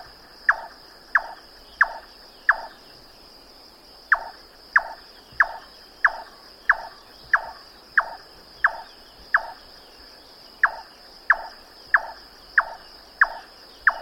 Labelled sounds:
Large-tailed Nightjar (Caprimulgus macrurus)
- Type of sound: song